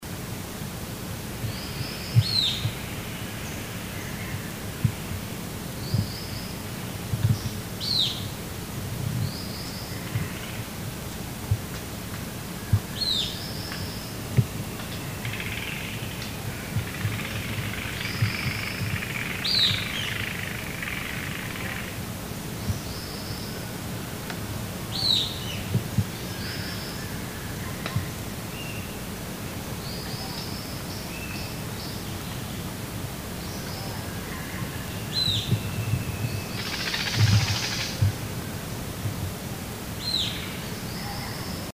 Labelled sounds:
Wedge-billed Woodcreeper (Glyphorynchus spirurus)
- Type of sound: song
- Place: Right bank of Rio Teles Pires, Jacareacanga, Para, Brazil
- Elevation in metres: 190
- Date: 2009-06-03 07:05
- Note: espontaneous vocalization